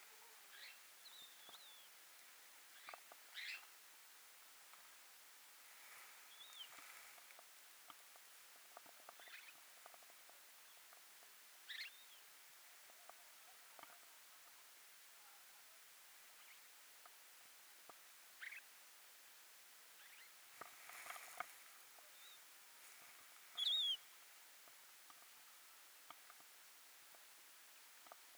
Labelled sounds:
African Crimson-winged Finch (Rhodopechys alienus)
- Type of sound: flight call
- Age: adult
- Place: Oukaimeden, Al Haouz, Marrakech-Safi, Morocco
- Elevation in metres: 2600
- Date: 2022-12-13 09:02
- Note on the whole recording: Group of at least 30